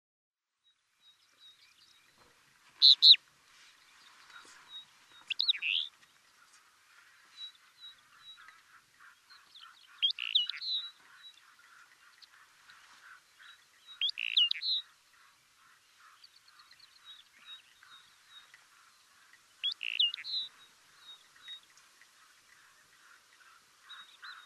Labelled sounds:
Rudd's Lark (Heteromirafra ruddi)
- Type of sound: song
- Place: Wakkerstroom area, Kwazulu-Natal, South Africa
- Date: 2014-11-06 08:00